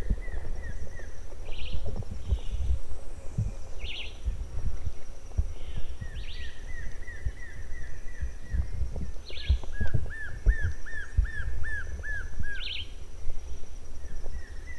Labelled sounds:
White-bearded Antshrike (Biatas nigropectus)
- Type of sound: song